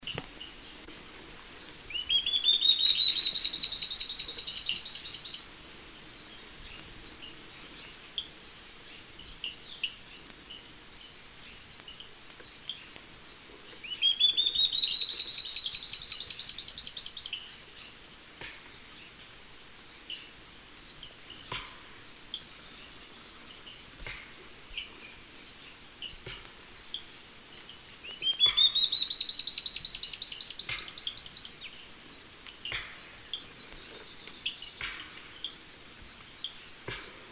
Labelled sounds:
Crescent-faced Antpitta (Grallaricula lineifrons)
- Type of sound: song
- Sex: male
- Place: Loja: Cerro Acanamá, Ecuador
- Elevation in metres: 3100
- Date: 1992-11-06